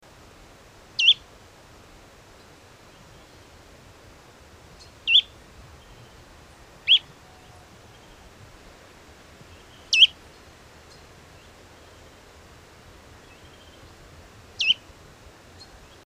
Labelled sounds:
Olive-chested Flycatcher (Myiophobus cryptoxanthus)
- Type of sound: call?
- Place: La Guatemala, along the Rio Zuñag, Tungurahua, Ecuador
- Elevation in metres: 1250
- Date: 2010-08-06 07:00